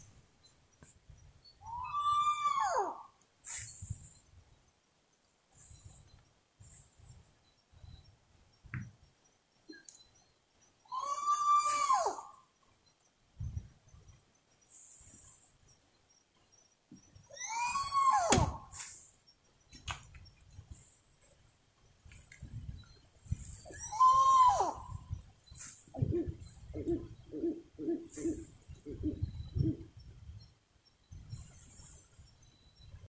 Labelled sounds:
Spot-bellied Eagle-Owl (Bubo nipalensis)
- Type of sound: call
- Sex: male
- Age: adult
- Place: Nallamalla Forest, Mahabubnagar, Telangana, India
- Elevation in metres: 650
- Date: 2022-11-19 03:00
- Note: Male calling female and pair seen